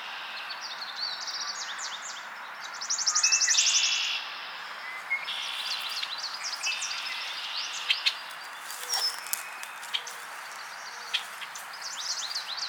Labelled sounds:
Red-winged Blackbird (Agelaius phoeniceus)